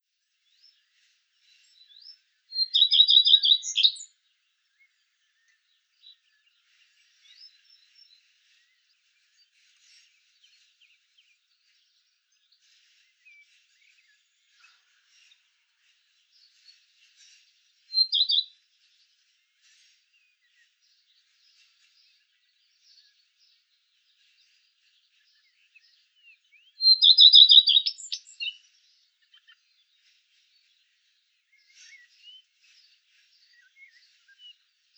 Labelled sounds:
Common Redstart (Phoenicurus phoenicurus)
- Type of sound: song
- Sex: male
- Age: adult
- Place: Čížkov, Plzeň-South District, Plzeň Region, Czech Republic
- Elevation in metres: 600
- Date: 2020-05-12 07:30